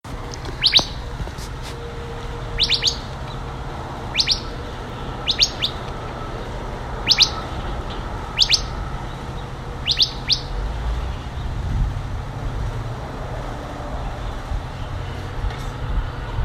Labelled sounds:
Curve-billed Thrasher (Toxostoma curvirostre)
- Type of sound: call
- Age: adult
- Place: FM 126, Merkel, Taylor County, Texas, United States
- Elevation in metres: 550
- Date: 2021-09-15 13:30
- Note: Amplified. Changed from Mp4 tp Mp3